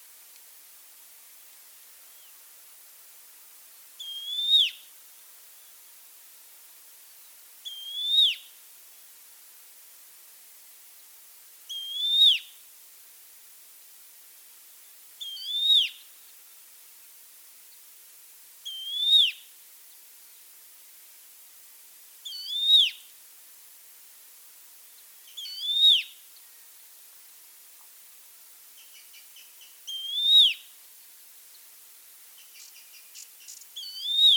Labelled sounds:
Stripe-backed Antbird (Myrmorchilus strigilatus)
- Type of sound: call